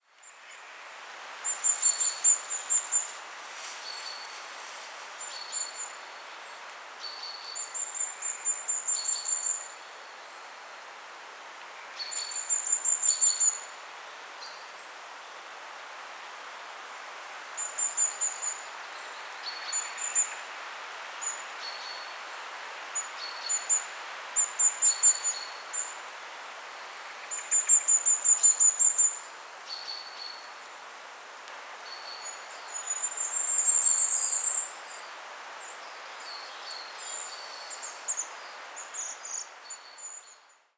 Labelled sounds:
Common Firecrest (Regulus ignicapilla)
- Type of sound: alarm call, call, song
- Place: Kalana, Hiiumaa vald, Hiiu maakond, Estonia
- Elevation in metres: 20
- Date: 2020-05-13 14:00